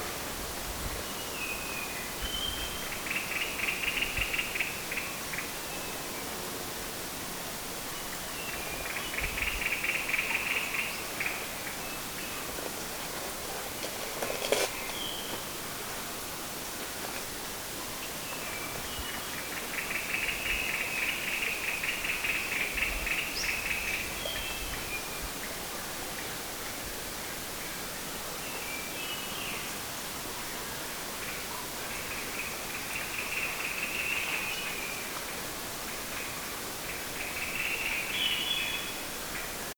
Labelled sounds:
Placid Greenbul (Phyllastrephus placidus)
- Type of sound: call